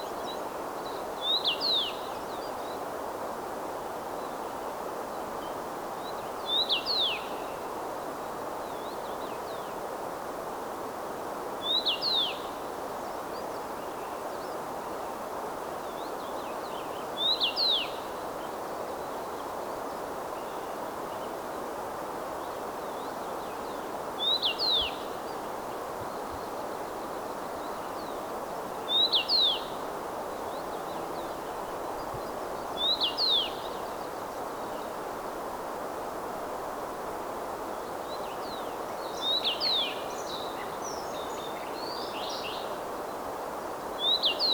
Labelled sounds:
Common Rosefinch (Carpodacus erythrinus)
- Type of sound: song